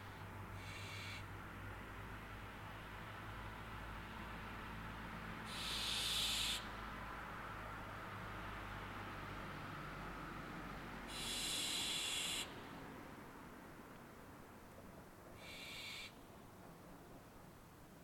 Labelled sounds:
Western Barn Owl (Tyto alba)